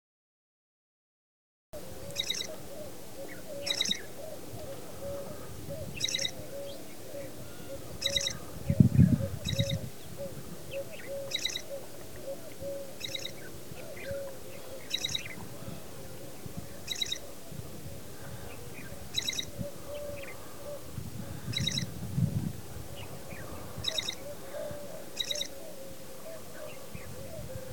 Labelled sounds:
Great Grey Shrike (Lanius excubitor)
- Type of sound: call
- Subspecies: aucheri
- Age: adult
- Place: Wadi Rabkut, Oman
- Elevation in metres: 500
- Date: 2022-03-10 06:30